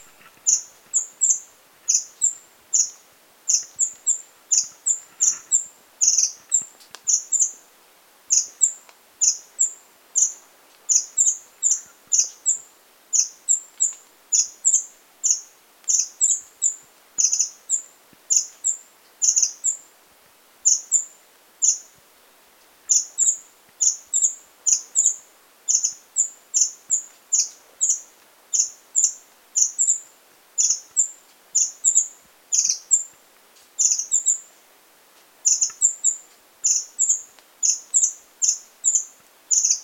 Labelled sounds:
Fire-tailed Myzornis (Myzornis pyrrhoura)
- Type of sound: call
- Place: Lower Mandala road, Arrunachal Pradesh, India
- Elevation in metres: 2400
- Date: 2017-02-27 11:30